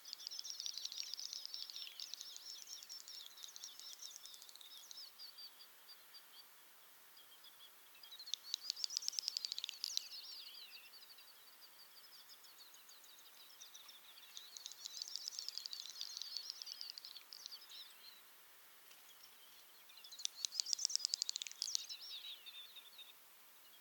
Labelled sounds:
Great Snipe (Gallinago media)
- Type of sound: song